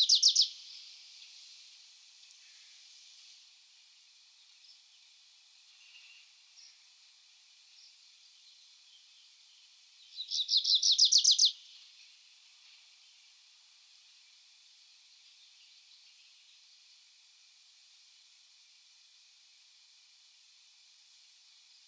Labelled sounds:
Grace's Warbler (Setophaga graciae)
- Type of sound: song